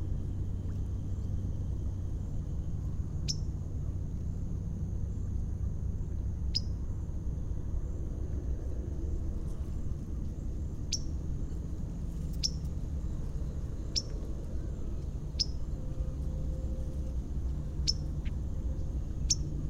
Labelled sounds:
Northern Waterthrush (Parkesia noveboracensis)
- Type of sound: call